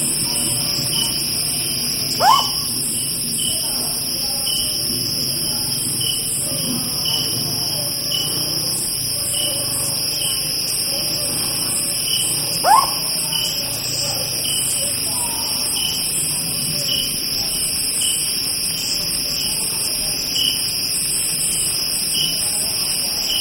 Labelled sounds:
Sunda Scops Owl (Otus lempiji)